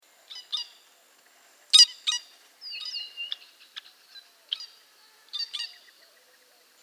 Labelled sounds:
Red-winged Blackbird (Agelaius phoeniceus)
- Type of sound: call
- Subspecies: sonoriensis
- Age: adult
- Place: Zona de Restauración Laguna Grande, Baja California, Mexico
- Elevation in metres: 20
- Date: 2021-05-15 08:22
- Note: in flight toward agriculture